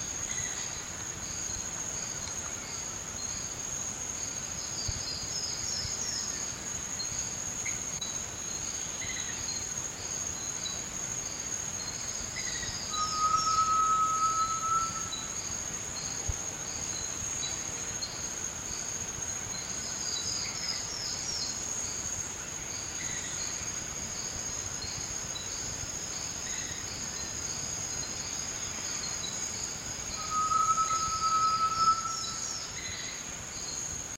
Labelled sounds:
Grey-legged Tinamou (Crypturellus duidae)
- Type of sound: song